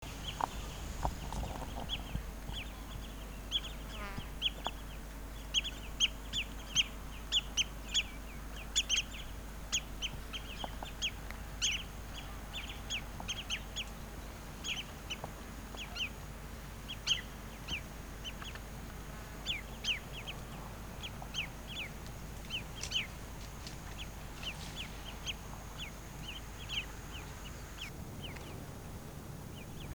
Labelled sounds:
Marsh Sandpiper (Tringa stagnatilis)
- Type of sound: flight call
- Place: “ Near Cixi” Hangzhou Bay Wetlands Centre, China
- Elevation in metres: 0
- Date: 2010-10-05 11:00